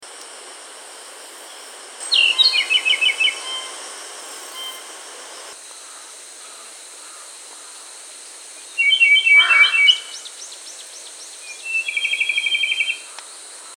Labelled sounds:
Okinawa Robin (Larvivora namiyei)
- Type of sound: song
- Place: Oku area, Kunigami, Okinawa Prefecture, Japan
- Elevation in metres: 190
- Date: 2013-06-13 06:30
- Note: Two different cuts of individual song phrases, the first made at 6.30am, the second at 9.04am. Different birds. This taxon often gave 1-3 widely spaced song phrases